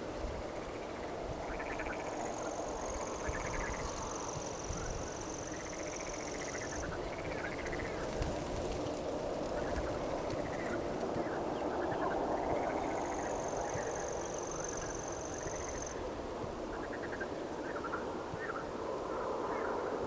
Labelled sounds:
Common Grasshopper Warbler (Locustella naevia)
- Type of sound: song